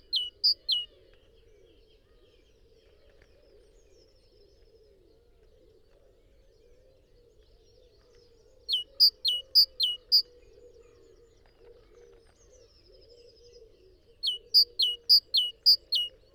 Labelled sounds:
Great Tit (Parus major)
- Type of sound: song